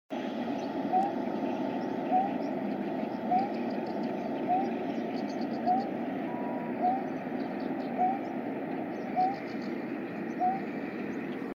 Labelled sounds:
Greater Painted-snipe (Rostratula benghalensis)
- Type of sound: call
- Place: 济南市, 山东省, China
- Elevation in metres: 140
- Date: 2023-06-10 09:30
- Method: in the hand